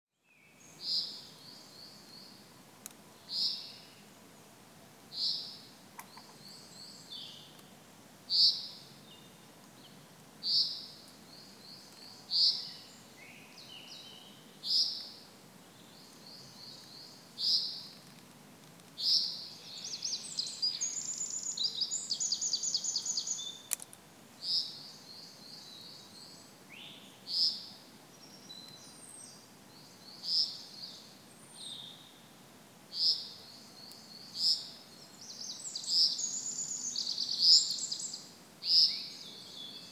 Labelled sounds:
Common Chaffinch (Fringilla coelebs)
- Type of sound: call
- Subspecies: transcaspia
- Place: Makarud, Mazandaran Province, Iran
- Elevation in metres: 1300
- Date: 2022-04-20 07:55